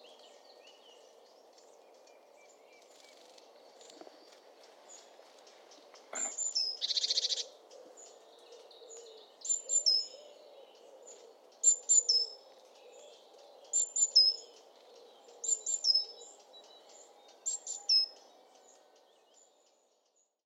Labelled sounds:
Great Tit (Parus major)
- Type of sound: song